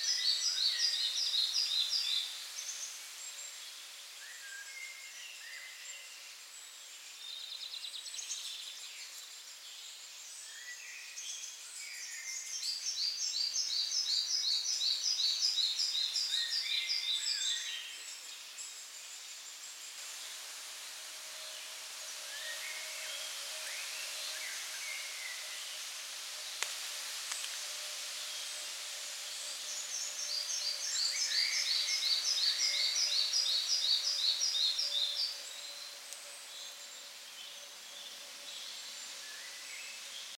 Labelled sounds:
Red-breasted Flycatcher (Ficedula parva)
- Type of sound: song